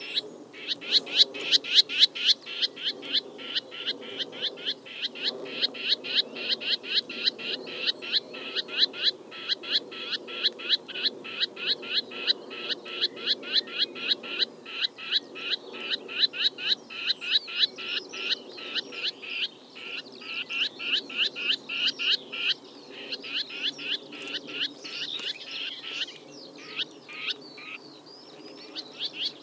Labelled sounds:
Common Whitethroat (Curruca communis)
- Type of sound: alarm call, call
- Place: Buttsbury, Essex, England, United Kingdom
- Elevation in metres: 50
- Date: 2022-05-07 07:30
- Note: The bird was flitting between perches and from bush to bush. The bird looked as though it wanted to be seen. This was probably due to my presence and appeared to be trying to lead me away, hence I have described this as a "distraction call". I suspect there was a nest nearby (I had heard at least one common whitethroat singing nearby). I did not see the nest and I didn't look for it as I didn't want to cause the bird additional stress, but moved away from the area